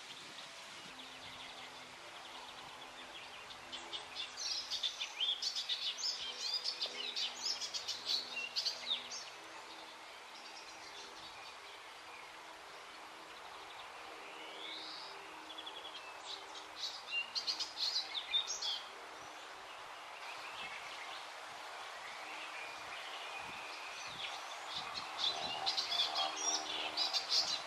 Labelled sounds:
Western Olivaceous Warbler (Iduna opaca)
- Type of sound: song